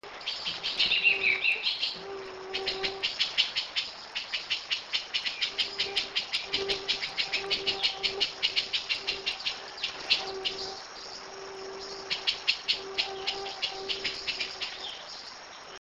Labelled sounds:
Red-crowned Ant Tanager (Habia rubica)
- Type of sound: call
- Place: Curucutu Nucleus, State Park of the Serra do Mar -City: Itanhaém, São Paulo State, Brazil
- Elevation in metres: 50
- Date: 2008-12-30 08:15